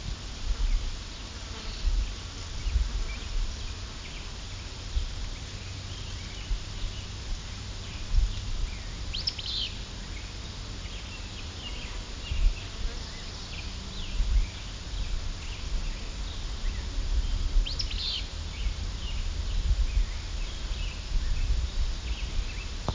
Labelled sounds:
Willow Flycatcher (Empidonax traillii)
- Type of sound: song